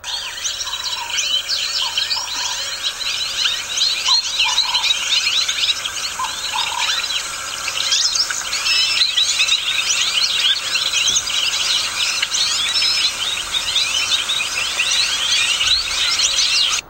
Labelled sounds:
Black-headed Canary (Serinus alario)
- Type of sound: song
- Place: Camdeboo National Park (near Graaff-Reinet), Western District, Eastern Cape, South Africa
- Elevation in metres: 950
- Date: 2015-05-20 16:00